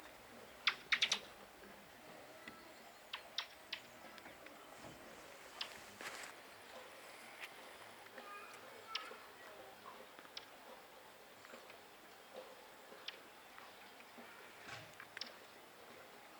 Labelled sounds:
Ring Ouzel (Turdus torquatus)
- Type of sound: flight call
- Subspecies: torquatus
- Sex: male
- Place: Gänsbrunnen, Thal District, Canton of Solothurn, Switzerland
- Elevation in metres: 950
- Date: 2015-10-09 12:00